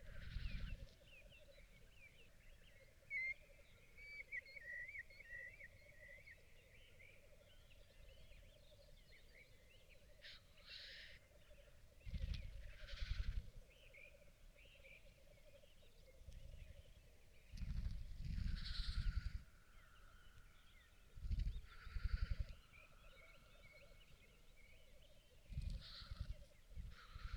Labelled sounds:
Black Grouse (Lyrurus tetrix)